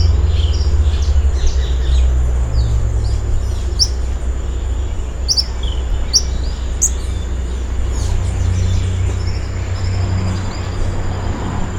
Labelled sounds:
Scaly-breasted Hummingbird (Phaeochroa cuvierii)
- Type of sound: song